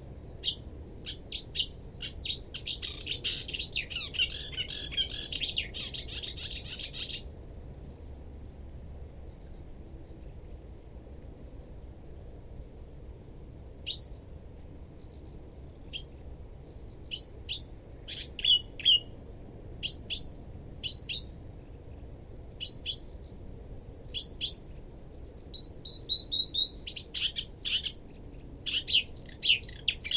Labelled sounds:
Marsh Warbler (Acrocephalus palustris)
- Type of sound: song